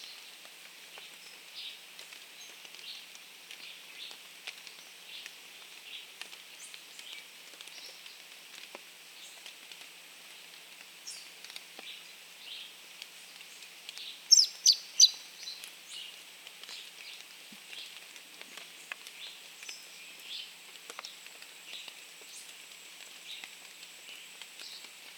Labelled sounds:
Social Flycatcher (Myiozetetes similis)
- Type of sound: call